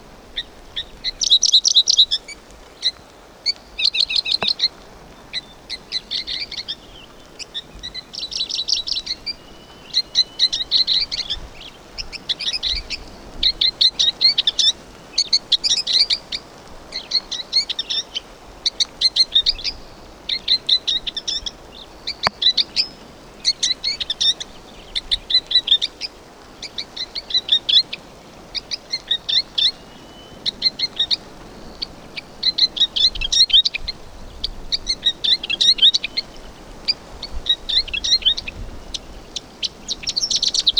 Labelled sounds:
Melodious Lark (Mirafra cheniana)